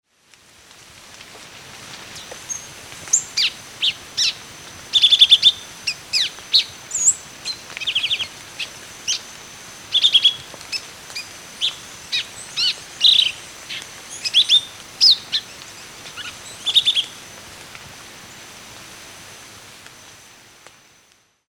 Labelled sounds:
Thick-billed Euphonia (Euphonia laniirostris)
- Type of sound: song
- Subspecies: hypoxantha
- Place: El Oro: Carcabon, Arenillas Ecological Reserve, Ecuador
- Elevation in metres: 20
- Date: 2002-08-03 08:45